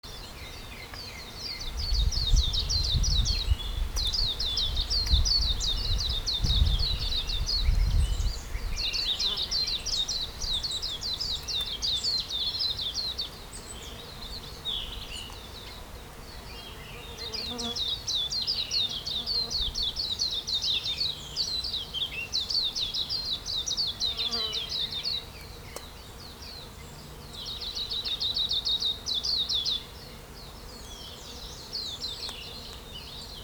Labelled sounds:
Chestnut-flanked White-eye (Zosterops erythropleurus)
- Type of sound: call, flight call
- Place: Gornyy Khutor, Chernigovskiy rayon, Primorskiy kray, Russian Federation
- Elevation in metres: 180
- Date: 2015-05-17 09:00